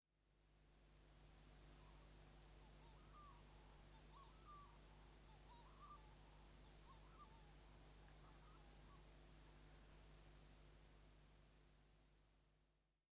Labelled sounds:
Manx Shearwater (Puffinus puffinus)
- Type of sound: nocturnal flight call
- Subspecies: puffinus
- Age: adult
- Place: Rùm, Highland Council, Scotland, United Kingdom
- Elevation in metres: 10
- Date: 2021-09-04 01:49